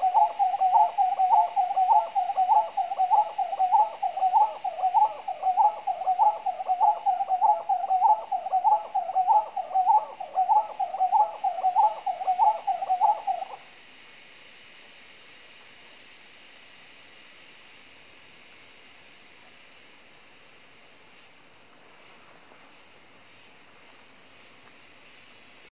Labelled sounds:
Marbled Wood Quail (Odontophorus gujanensis)
- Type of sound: song